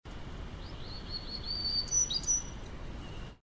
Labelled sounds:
Townsend's Warbler (Setophaga townsendi)
- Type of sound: song
- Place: N Cascades Hwy, Whatcom Co., WA, United States
- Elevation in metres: 606
- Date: 2009-06-25 15:32